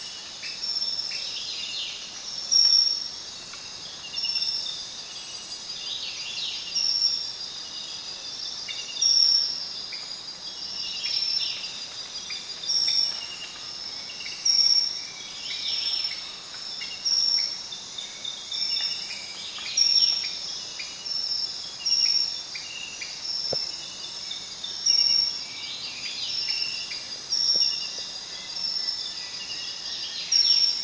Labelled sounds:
Helmeted Pygmy Tyrant (Lophotriccus galeatus)
- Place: PSF24, Colombia
- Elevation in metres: 220
- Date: 2019-08-13 05:48